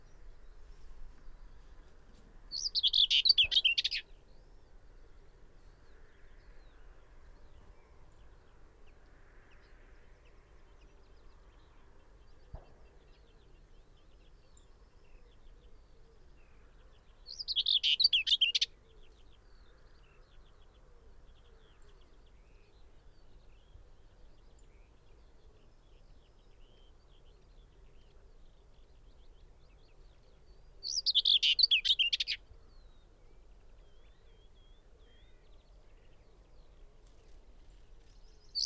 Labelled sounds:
Common Whitethroat (Curruca communis)
- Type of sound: song
- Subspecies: communis
- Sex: male
- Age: adult
- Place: Ryedale District, (near Weaverthorpe), North Yorkshire, England, United Kingdom
- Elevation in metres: 100
- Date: 2022-04-28 08:02